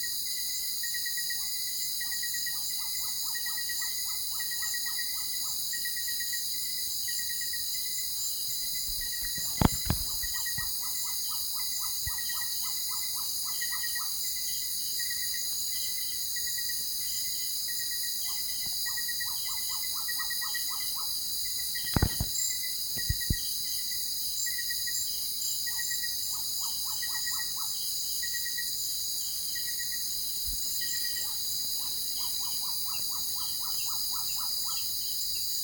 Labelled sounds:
Bates's Nightjar (Caprimulgus batesi)
- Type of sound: song